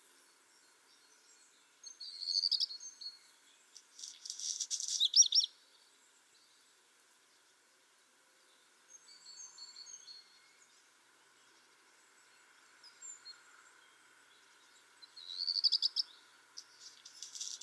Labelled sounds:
Black Redstart (Phoenicurus ochruros)
- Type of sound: song
- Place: Raizeux, Yvelines, Île-de-France, France
- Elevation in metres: 130
- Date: 2022-04-22 18:00